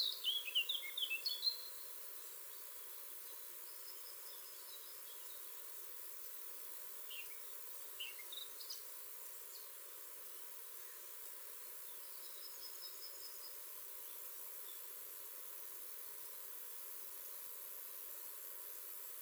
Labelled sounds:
Eurasian Blackcap (Sylvia atricapilla)
- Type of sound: song